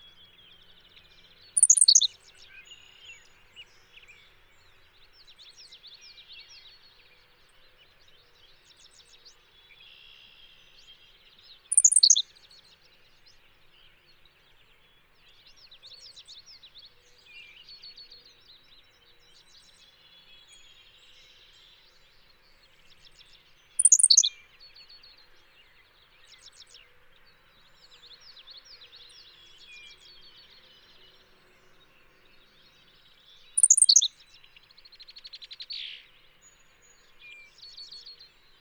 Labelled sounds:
Henslow's Sparrow (Centronyx henslowii)
- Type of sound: song